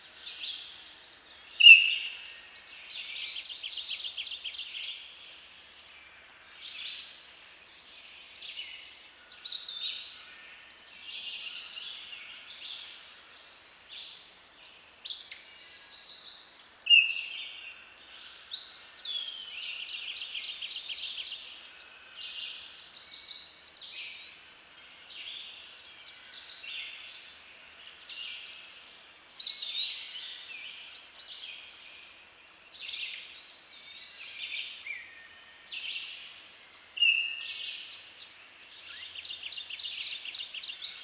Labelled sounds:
Baltimore Oriole (Icterus galbula)
- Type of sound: call